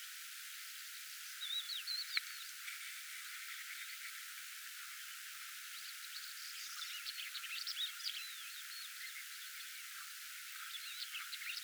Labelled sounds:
Thekla's Lark (Galerida theklae)
- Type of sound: call, song
- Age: adult
- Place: Comarca de Alhama (near Ácula), Granada, Andalucía, Spain
- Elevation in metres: 750
- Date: 2023-03-19 11:00